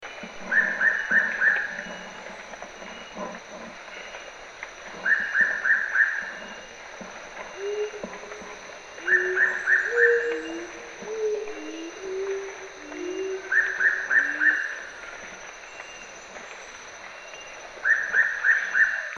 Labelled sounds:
Azure-breasted Pitta (Pitta steerii)
- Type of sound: song
- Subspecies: steerii
- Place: PICOP, Bislig, Mindanao, Philippines
- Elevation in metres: 160
- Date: 2001-02-10 07:25